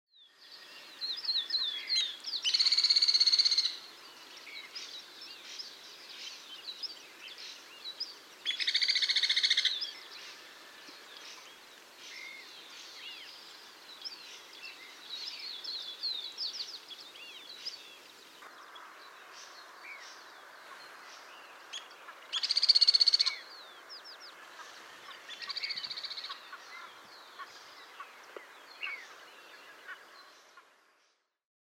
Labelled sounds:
Striped Woodpecker (Veniliornis lignarius)
- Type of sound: call
- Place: Laguna Sofia, Puerto Natales, XII Región, Chile
- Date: 2018-12-13 07:00